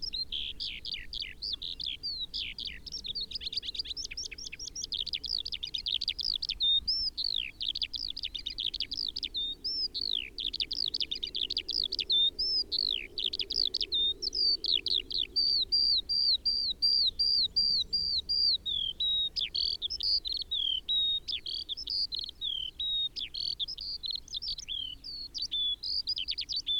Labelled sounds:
Eurasian Skylark (Alauda arvensis)
- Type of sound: song